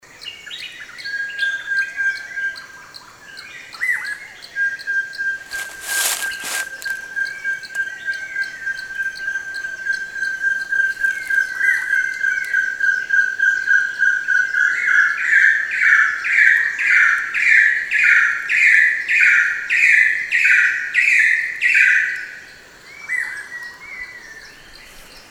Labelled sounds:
Green-legged Partridge (Tropicoperdix chloropus)
- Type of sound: song
- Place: Cát Tiên National Park, Tân Phú, Dong Nai, Vietnam
- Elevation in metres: 130
- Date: 2018-03-19 07:00